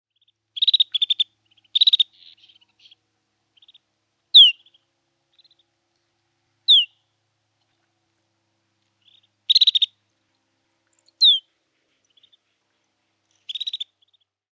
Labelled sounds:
Snow Bunting (Plectrophenax nivalis)
- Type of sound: call
- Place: Bådahällan, Umeå Municipality, Västerbotten County, Sweden
- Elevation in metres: 0
- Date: 2023-04-08 07:00
- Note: SNR 65dB (ISO/ITU)